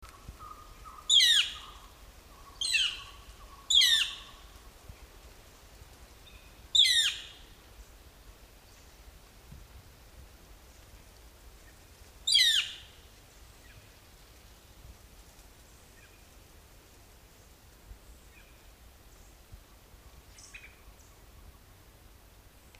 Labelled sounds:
Northern Flicker (Colaptes auratus)
- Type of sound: call, song
- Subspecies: chrysocaulosus
- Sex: female
- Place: Soplillar, Matanzas Province, Cuba
- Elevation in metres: 1
- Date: 2013-03-19 16:15
- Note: Female high on a palm tree in open woodland